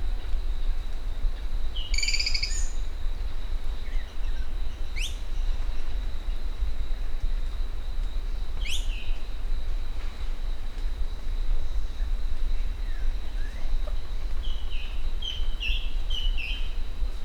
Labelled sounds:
Drab-breasted Bamboo Tyrant (Hemitriccus diops)
- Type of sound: song